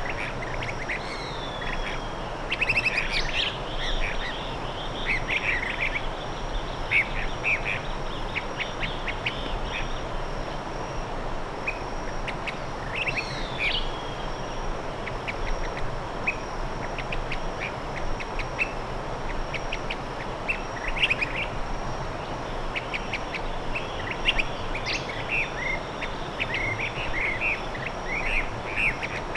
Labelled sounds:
Brown-crested Flycatcher (Myiarchus tyrannulus)